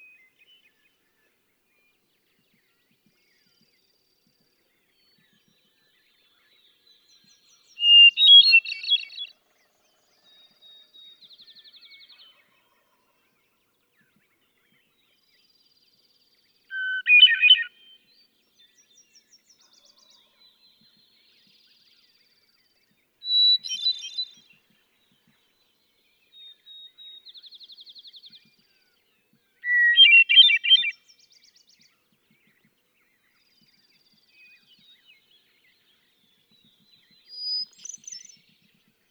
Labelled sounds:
Hermit Thrush (Catharus guttatus)
- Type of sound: song